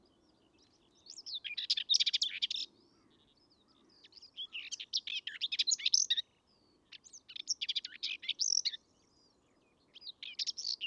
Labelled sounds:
Common Whitethroat (Curruca communis)
- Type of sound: song
- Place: Villepreux, Yvelines, Île-de-France, France
- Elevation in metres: 80
- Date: 2020-04-07 07:00